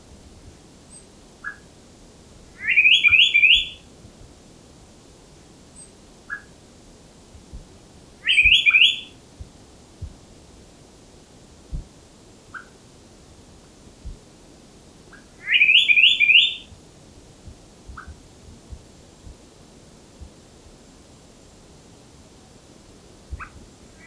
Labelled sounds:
Helmeted Manakin (Antilophia galeata)
- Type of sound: call, song
- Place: Iaras, Iaras, São Paulo, Brazil
- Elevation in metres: 650
- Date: 2018-05-15 15:30